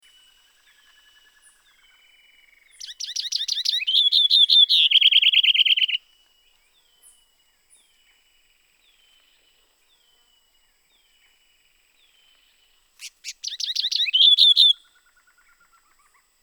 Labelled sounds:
White-naped Seedeater (Sporophila fringilloides)
- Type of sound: song
- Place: Mitu, Vaupes, Colombia
- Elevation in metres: 190
- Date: 2011-06-09 08:00
- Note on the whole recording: natural vocalization, song from a birding singing in a clearing in dense white sand forest